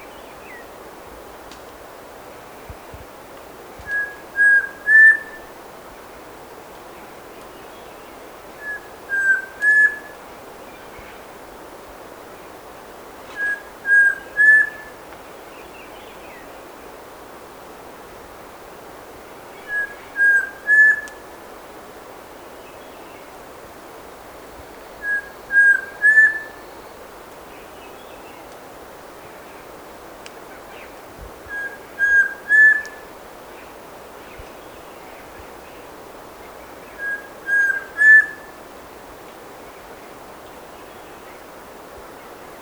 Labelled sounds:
Rusty-tinged Antpitta (Grallaria przewalskii)
- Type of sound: song